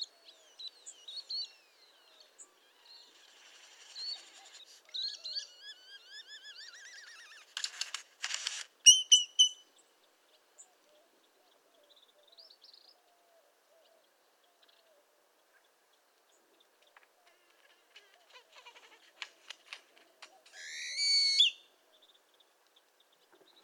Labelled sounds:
Great-tailed Grackle (Quiscalus mexicanus)
- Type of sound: song